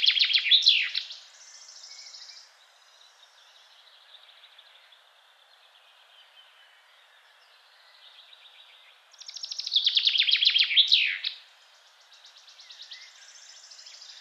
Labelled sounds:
Common Chaffinch (Fringilla coelebs)
- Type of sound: song